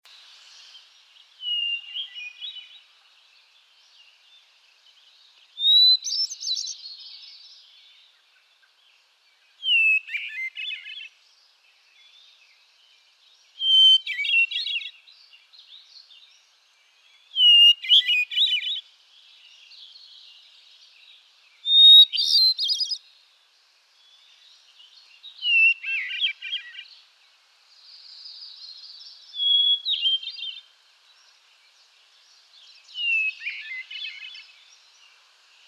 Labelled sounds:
Hermit Thrush (Catharus guttatus)
- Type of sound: song
- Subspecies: auduboni
- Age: adult
- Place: Lower Penstemon CG, South Hills, Idaho, United States
- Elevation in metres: 2000
- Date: 2018-06-14 05:37
- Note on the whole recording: singing from an exposed perch on top of a 15 m pine